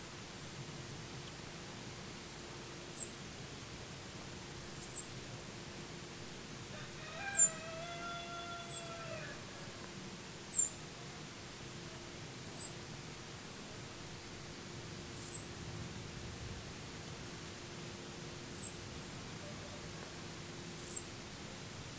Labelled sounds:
Cirl Bunting (Emberiza cirlus)
- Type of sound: call